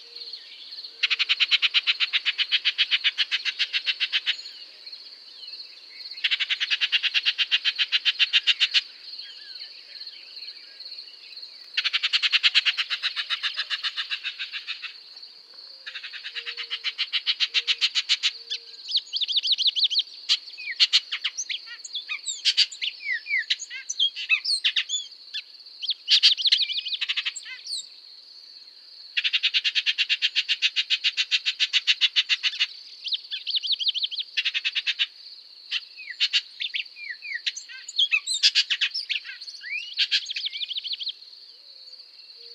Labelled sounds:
Bullock's Oriole (Icterus bullockii)